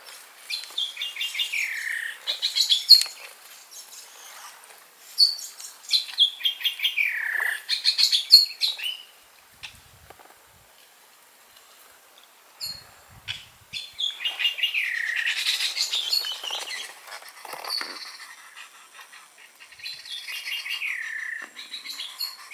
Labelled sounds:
Blue-grey Saltator (Saltator coerulescens)
- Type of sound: call